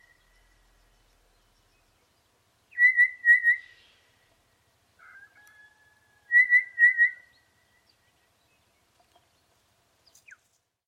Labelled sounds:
Bokmakierie (Telophorus zeylonus)
- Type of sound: song
- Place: Rietvlei nr 2, Montagu, Western Cape, South Africa
- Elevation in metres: 440
- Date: 2017-09-15 08:01
- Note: tyoo tyoo song phrase {I think of it as tuwit tuwoo 'the owl call' which helps me remember it better.}